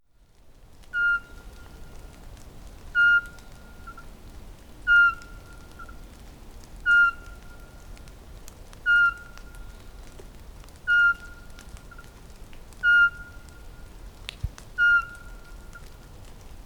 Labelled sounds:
Eurasian Pygmy Owl (Glaucidium passerinum)
- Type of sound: song
- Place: Gmina Suszec, pszczyński, śląskie, Poland
- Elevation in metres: 260
- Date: 2019-04-06 19:00
- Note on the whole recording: The same bird as XC465366. Mixed forest, ZOOM H1n